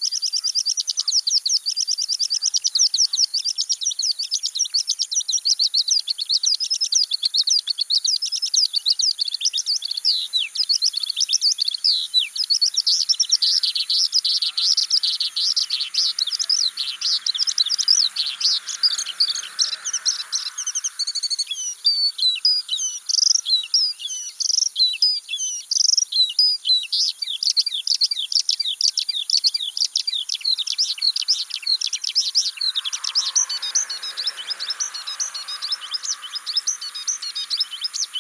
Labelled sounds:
Oriental Skylark (Alauda gulgula)
- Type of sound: song